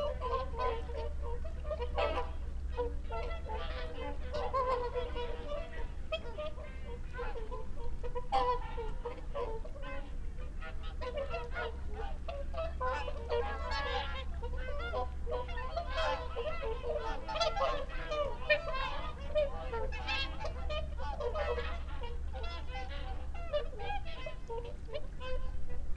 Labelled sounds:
Whooper Swan (Cygnus cygnus)